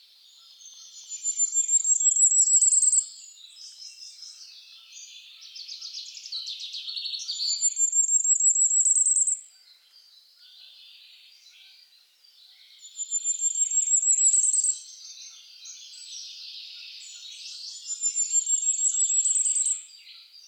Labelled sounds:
Common Firecrest (Regulus ignicapilla)
- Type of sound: song
- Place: Essen, Antwerpen, Vlaanderen, Belgium
- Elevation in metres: 30
- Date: 2020-05-03 00:00